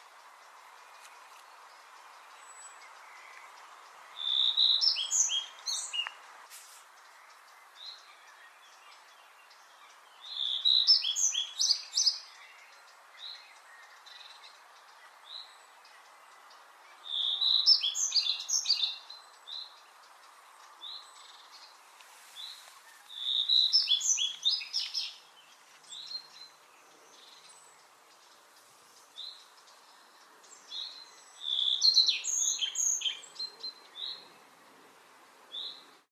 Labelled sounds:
Common Redstart (Phoenicurus phoenicurus)
- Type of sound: song